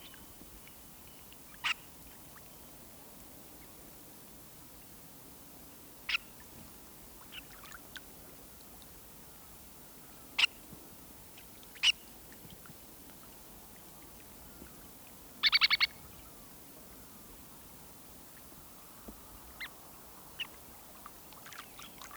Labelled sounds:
Purple Sandpiper (Calidris maritima)